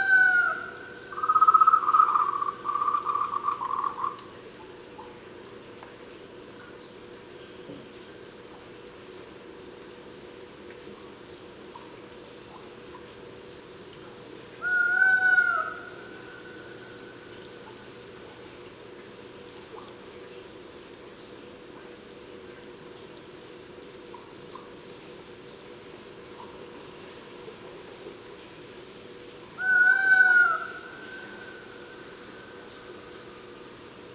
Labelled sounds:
Brown Wood Owl (Strix leptogrammica)
- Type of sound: song